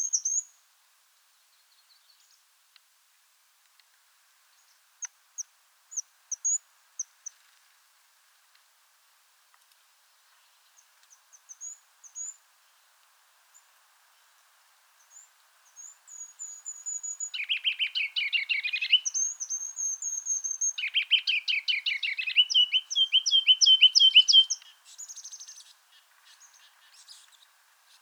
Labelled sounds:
Ruby-crowned Kinglet (Corthylio calendula)
- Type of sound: song